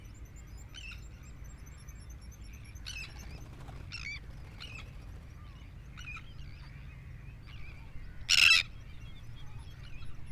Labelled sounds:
Sandwich Tern (Thalasseus sandvicensis)
- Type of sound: call, flight call
- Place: Hirsholmene, Frederikshavn, Denmark
- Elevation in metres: 0
- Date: 2022-06-04 11:00